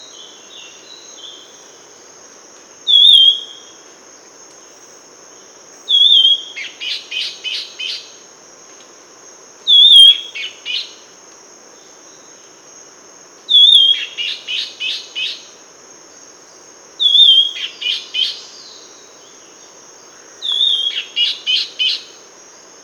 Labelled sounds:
Bornean Black-capped Babbler (Pellorneum capistratoides)